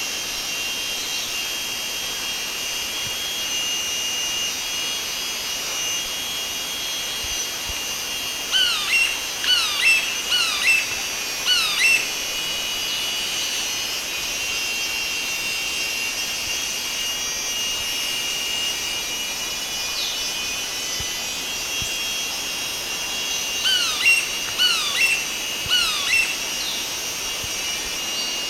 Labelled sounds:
Stripe-cheeked Woodpecker (Piculus callopterus)
- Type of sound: call